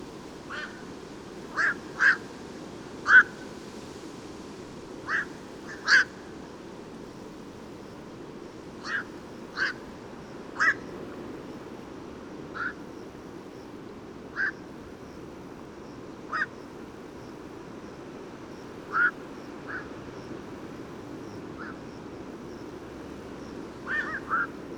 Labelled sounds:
Black-crowned Night Heron (Nycticorax nycticorax)
- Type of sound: call
- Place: Dongyin Lighthouse, Taiwan
- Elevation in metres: 70
- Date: 2020-04-13 19:00